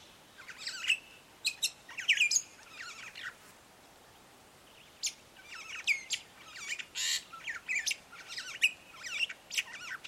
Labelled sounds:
Cape Starling (Lamprotornis nitens)
- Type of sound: song